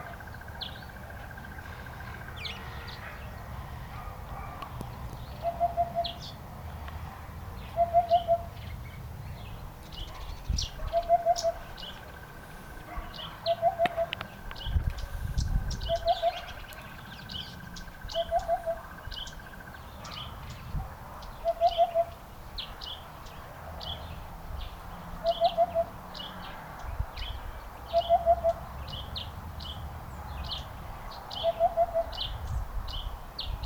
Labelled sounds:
African Hoopoe (Upupa africana)
- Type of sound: call